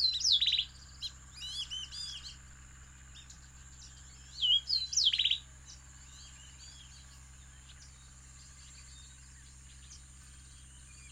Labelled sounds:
Happy Wren (Pheugopedius felix)
- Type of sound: song